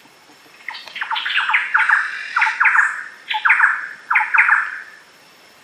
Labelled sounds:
Thrush-like Wren (Campylorhynchus turdinus)
- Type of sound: song
- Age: adult
- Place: Sinop, Cascalheiras - Mato Grosso, Brazil
- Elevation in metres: 340
- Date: 2022-09-19 9:24
- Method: in the hand